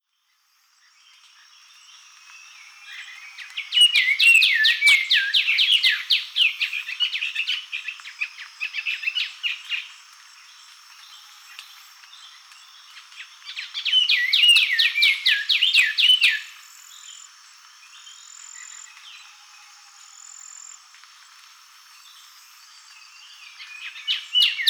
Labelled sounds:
Sooty-capped Babbler (Malacopteron affine)
- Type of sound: call, song
- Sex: female, male
- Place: Besitang, Kabupaten Langkat, Sumatera Utara, Indonesia
- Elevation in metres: 40
- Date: 2017-04-29 06:52
- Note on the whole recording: Recording equipment: Marantz PMD-661 mkIII / Sennheiser ME 67 Recording modified with Audacity 2.2.0: - normalized (-5.0 dB) - high pass filter (1000 Hz / rolloff 48 dB) - fade in /fade out